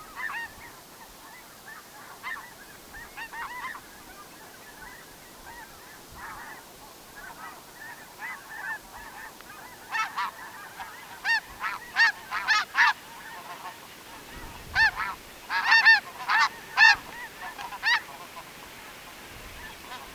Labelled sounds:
Snow Goose (Anser caerulescens)